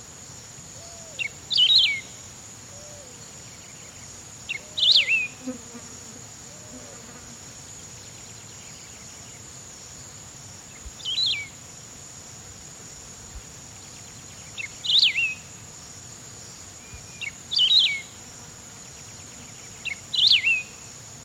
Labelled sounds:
Wedge-tailed Grass Finch (Emberizoides herbicola)
- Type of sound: song